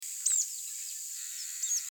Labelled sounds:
Red-throated Pipit (Anthus cervinus)
- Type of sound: call
- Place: Kiat Ngong wetland, Laos
- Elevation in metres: 150
- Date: 2008-12-20 06:00